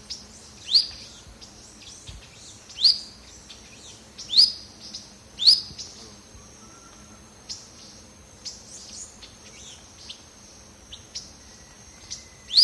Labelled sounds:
Yellow-olive Flatbill (Tolmomyias sulphurescens)
- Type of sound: song